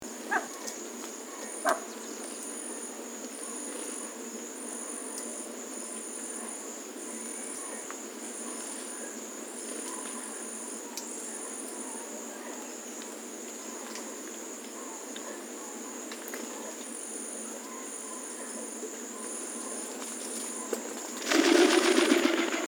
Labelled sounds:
Muscovy Duck (Cairina moschata)
- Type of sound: call
- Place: Cristalino Jungle Lodge, MT, Brazil
- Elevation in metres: 250
- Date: 2009-10-06 15:40
- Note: three calls from a Muscovy flushed to a tree, followed by wingbeats as it flushed again at the end of the cut